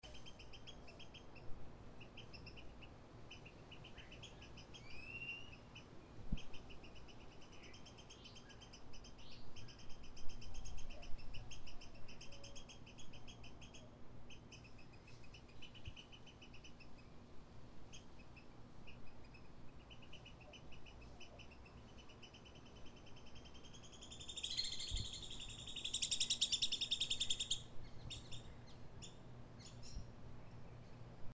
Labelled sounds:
Black-bellied Whistling Duck (Dendrocygna autumnalis)
- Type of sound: alarm call, flight call
- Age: adult
- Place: Playa del Carmen, Solidaridad, Quintana Roo, Mexico
- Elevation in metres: 0
- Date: 2023-04-27 08:00